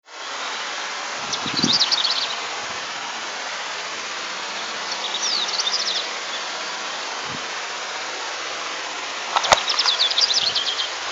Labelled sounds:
Greater Short-toed Lark (Calandrella brachydactyla)